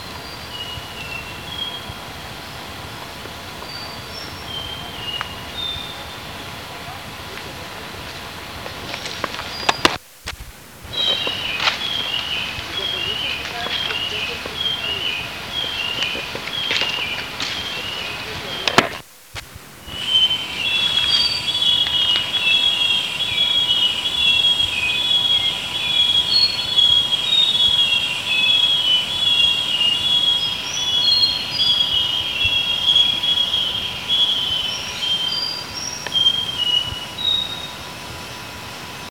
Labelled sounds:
Northern Nightingale-Wren (Microcerculus philomela)
- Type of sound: song